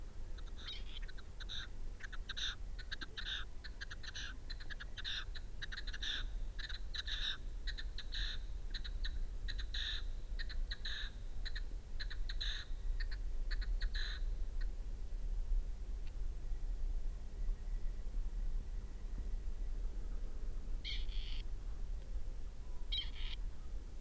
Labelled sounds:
Red-legged Partridge (Alectoris rufa)
- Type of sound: call
- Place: Ryedale District (near Helperthorpe), North Yorkshire, England, United Kingdom
- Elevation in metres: 90
- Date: 2014-02-26 06:59
- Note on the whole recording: Red-legged partridge call ... song..? not filtered ... parabolic